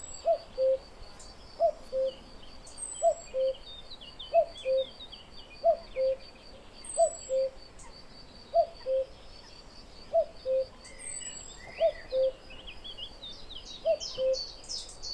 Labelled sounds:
Common Cuckoo (Cuculus canorus)
- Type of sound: song
- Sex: male
- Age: adult
- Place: Etang d'Assay (near Assay), Indre-et-Loire, Centre-Val de Loire, France
- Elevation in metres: 40
- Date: 2023-05-26 11:00